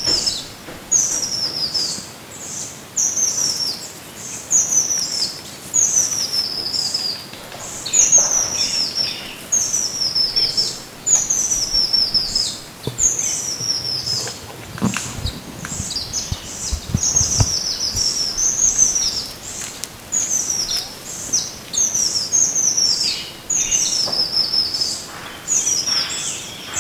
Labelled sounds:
Chestnut-capped Flycatcher (Erythrocercus mccallii)